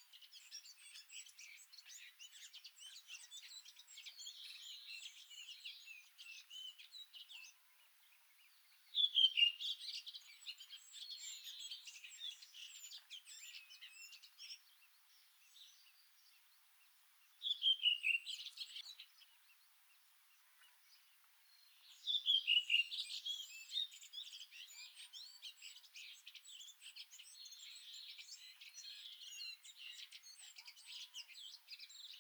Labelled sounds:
Redwing (Turdus iliacus)
- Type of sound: song